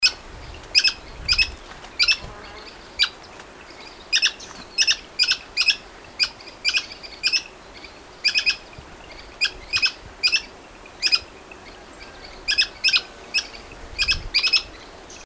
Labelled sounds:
Line-cheeked Spinetail (Cranioleuca antisiensis)
- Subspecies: baroni
- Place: Micuypampa, Peru
- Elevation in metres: 3500
- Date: 2008-09-22 09:30